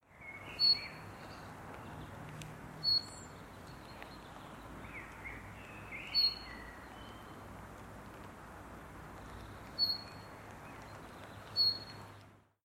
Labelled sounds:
Common Chaffinch (Fringilla coelebs)
- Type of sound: call
- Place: Podgorica, Glavni grad Podgorica, Montenegro
- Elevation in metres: 130
- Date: 2017-04-20 13:30